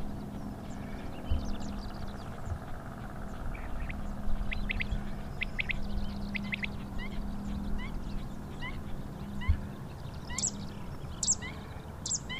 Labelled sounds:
Common Quail (Coturnix coturnix)
- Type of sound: song